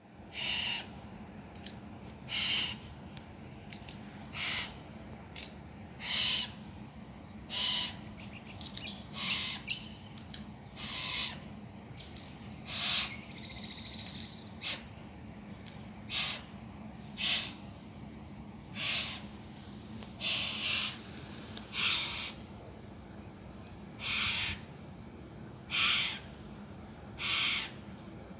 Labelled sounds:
Great Bowerbird (Chlamydera nuchalis)
- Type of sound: song
- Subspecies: nuchalis
- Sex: male
- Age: adult
- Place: Charles Darwin University, Darwin Municipality, Northern Territory, Australia
- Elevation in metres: 10
- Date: 2021-06-28 08:11
- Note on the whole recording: vocalisations made at bower; often interspersing clicking sounds (like a person stepping on sticks) in between raspy notes